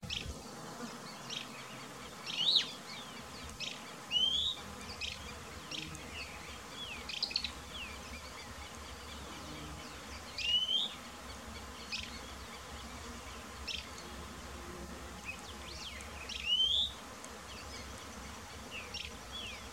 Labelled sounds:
Fuscous Flycatcher (Cnemotriccus fuscatus)
- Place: Rincón de los Ciervos, Departamento de Artigas, Uruguay
- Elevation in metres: 60
- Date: 2021-10-06 11:00